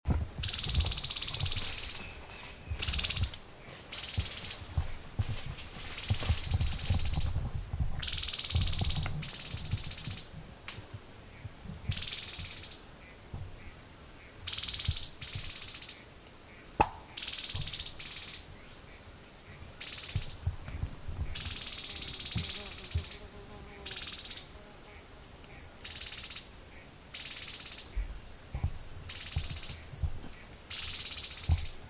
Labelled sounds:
Grey-bellied Antbird (Ammonastes pelzelni)
- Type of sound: song
- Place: PNN Chiribiquete, cunaré- Amú, Colombia
- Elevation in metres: 350
- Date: 2000-01-02
- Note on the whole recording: Grabado por Mauricio Alvarez Rebolledo el 2/1/2001 en PNN Chiribiquete-Cunaré- Amú en Caquetá a los 350 msnm macho gular y cuello negro, lineas en las alas casi con puntos, hembra mucho ,mas gris y dos rayas de puntos gruesos en las alas, casi amarillosos sobre un dorso canela. Cola sin puntos